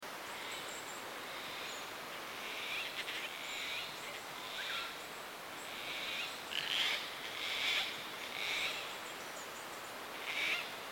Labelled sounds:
Gang-gang Cockatoo (Callocephalon fimbriatum)
- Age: adult
- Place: Wirrawilla Rainforest walk, Toolangi, Victoria, Australia
- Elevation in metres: 650
- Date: 2023-02-18 10:15
- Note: Birds calling among the tall trees